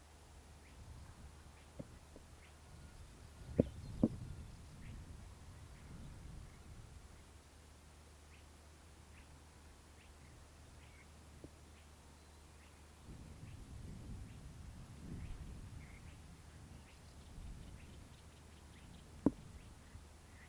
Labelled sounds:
Spotted Crake (Porzana porzana)
- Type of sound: song